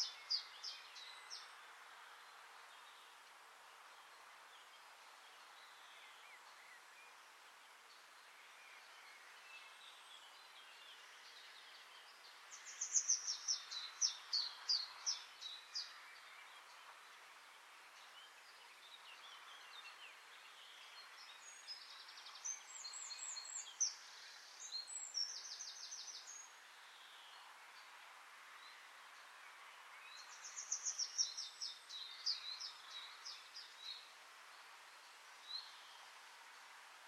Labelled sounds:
Willow Warbler (Phylloscopus trochilus)
- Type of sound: song